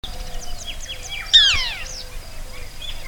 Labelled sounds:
River Tern (Sterna aurantia)
- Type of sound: call
- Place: Ranthambhore Fort, Sawai Madhopur, Rajasthan, India
- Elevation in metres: 200
- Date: 1989-05-07 06:15